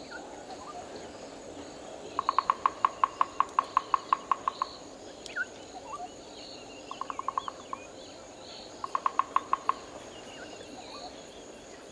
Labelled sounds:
Bearded Woodpecker (Chloropicus namaquus)
- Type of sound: drumming